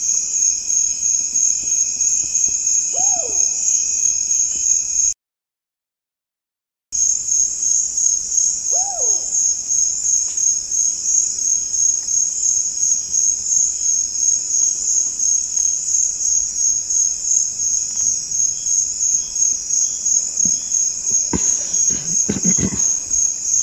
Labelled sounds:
Black-and-white Owl (Strix nigrolineata)
- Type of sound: call